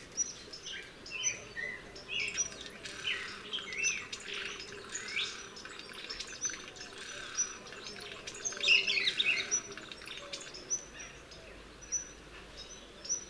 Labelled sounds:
Blue-throated Mountaingem (Lampornis clemenciae)
- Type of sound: song